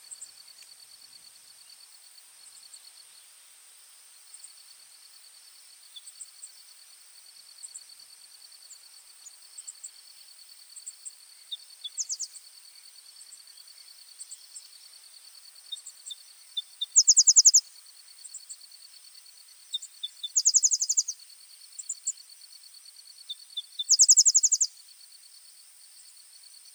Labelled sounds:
Rufous-winged Sparrow (Peucaea carpalis)